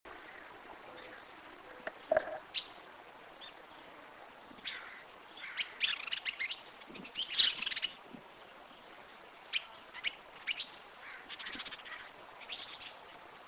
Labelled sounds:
Western Kingbird (Tyrannus verticalis)
- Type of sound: song
- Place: Grasslands Park, Yolo County, CA, United States
- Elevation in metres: 10
- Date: 2011-04-26 08:30